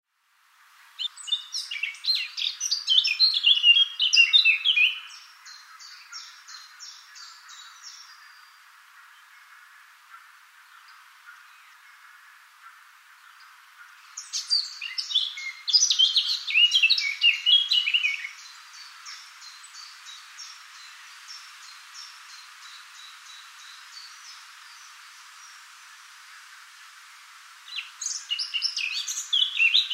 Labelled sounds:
Eurasian Blackcap (Sylvia atricapilla)
- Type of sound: song
- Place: Clingendael Sterrebos e.o, Wassenaar, ZH, Netherlands
- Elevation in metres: 0
- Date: 2013-05-22 05:55
- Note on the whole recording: Gusty winds in the trees. [52.101, 4.335]